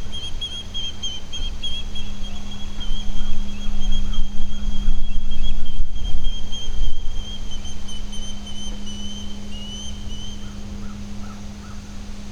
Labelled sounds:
Western Osprey (Pandion haliaetus)
- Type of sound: call